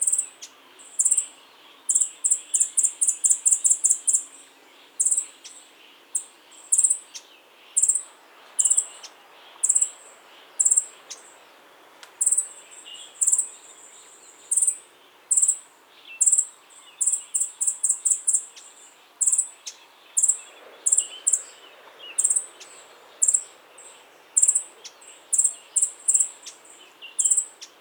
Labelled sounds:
Red Fody (Foudia madagascariensis)
- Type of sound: song